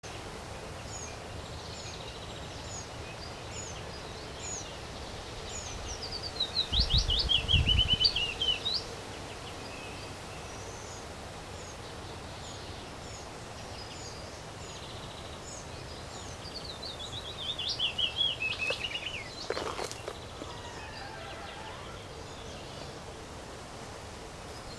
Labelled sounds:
Willow Warbler (Phylloscopus trochilus)
- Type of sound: flight call, imitation, song
- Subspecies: yakutensis
- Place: Viktoriya, gorod Cheboksary, Chuvashia, Russian Federation
- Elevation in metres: 120
- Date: 2020-06-03 12:30